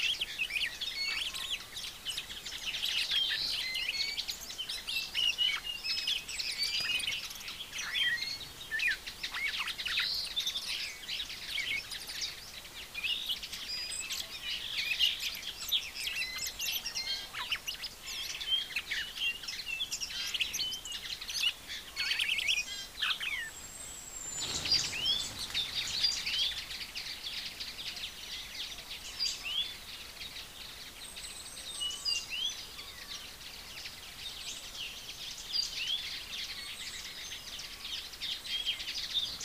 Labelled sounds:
Song Thrush (Turdus philomelos)
- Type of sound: subsong